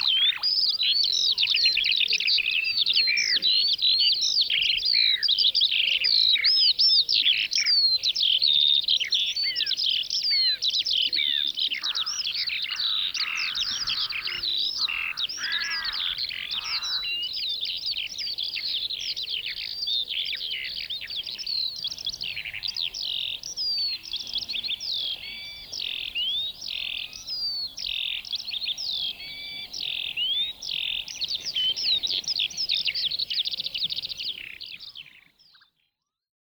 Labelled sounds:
Eurasian Skylark (Alauda arvensis)
- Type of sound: song